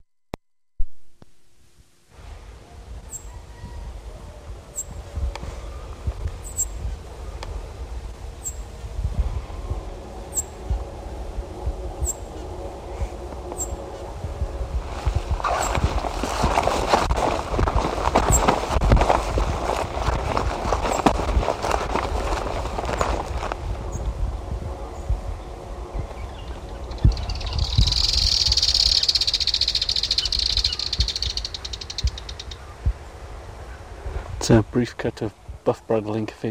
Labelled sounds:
Buff-bridled Inca Finch (Incaspiza laeta)
- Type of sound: call
- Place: San Marcos, Cajamarca, Peru
- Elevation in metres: 2325
- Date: 2007-10-17
- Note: Siptornopsis hypochondriaca song at end of this recording